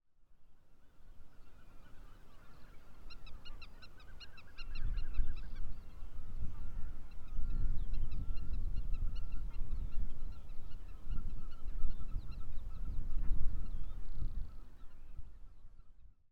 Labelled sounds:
Black-tailed Godwit (Limosa limosa)
- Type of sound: call, flight call
- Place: Stavoren, Súdwest Fryslân, Friesland, Netherlands
- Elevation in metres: 0
- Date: 2023-03-26 08:20